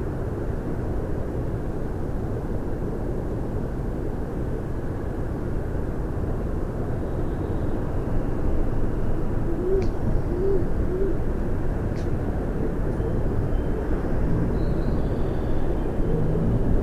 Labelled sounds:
Great Horned Owl (Bubo virginianus)
- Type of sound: song